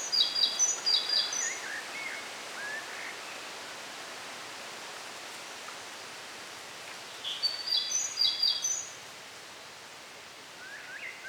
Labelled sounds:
Great Tit (Parus major)
- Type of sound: song